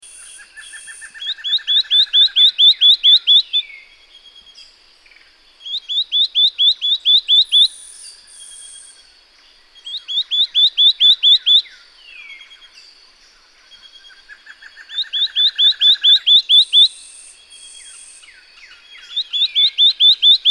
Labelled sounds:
Olivaceous Greenlet (Hylophilus olivaceus)
- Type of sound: song
- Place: Nuevo Paraiso, Zamora-Chinchipe, Ecuador
- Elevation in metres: 940
- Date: 2011-08-14 09:00